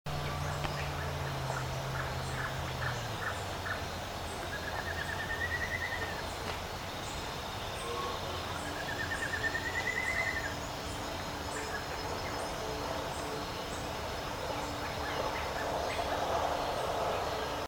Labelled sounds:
Rusty-breasted Antpitta (Grallaricula ferrugineipectus)
- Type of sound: song
- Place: San Francisco, Vereda El Peñon (Cundinarma), Colombia
- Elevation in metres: 1500
- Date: 2012-01-15 08:00